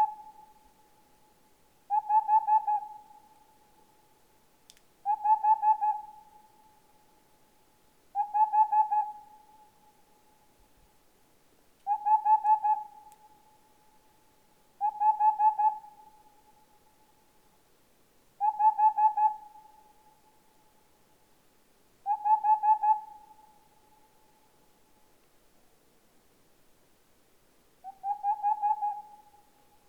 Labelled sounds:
Boreal Owl (Aegolius funereus)
- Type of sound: song